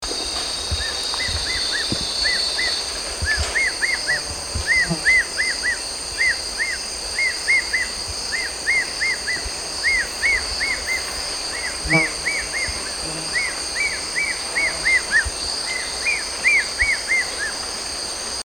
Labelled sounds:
Ornate Hawk-Eagle (Spizaetus ornatus)
- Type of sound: flight call, song
- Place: Humaitá, Amazonas, Brazil
- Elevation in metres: 80
- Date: 2018-07-28 09:30